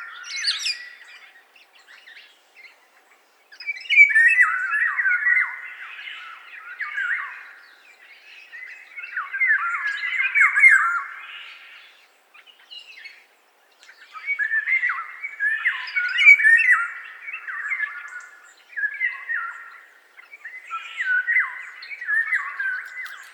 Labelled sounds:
Eurasian Golden Oriole (Oriolus oriolus)